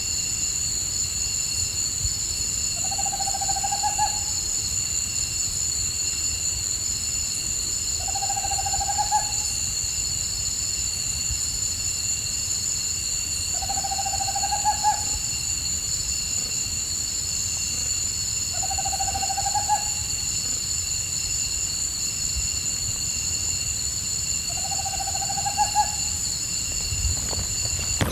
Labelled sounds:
Tropical Screech Owl (Megascops choliba)
- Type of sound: song